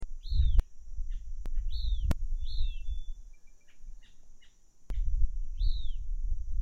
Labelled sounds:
Mountain Elaenia (Elaenia frantzii)
- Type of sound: call
- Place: Cerro Santiago, Panama
- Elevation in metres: 1700
- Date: 2010-04-17 10:00